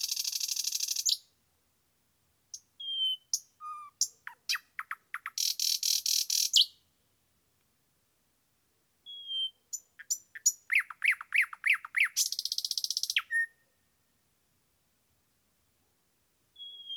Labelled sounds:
Thrush Nightingale (Luscinia luscinia)
- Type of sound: song